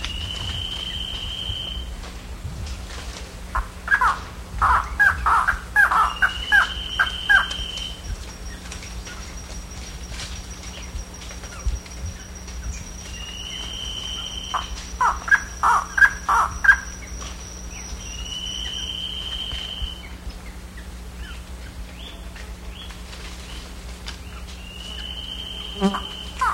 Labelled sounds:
Manu Antbird (Cercomacra manu)
- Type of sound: song